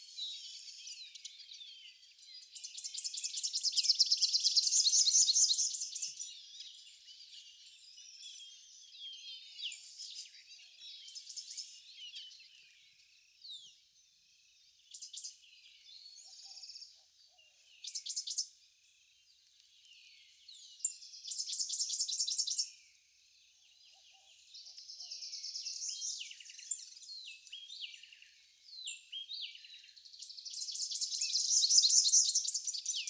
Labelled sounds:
Rufous-capped Warbler (Basileuterus rufifrons)
- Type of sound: song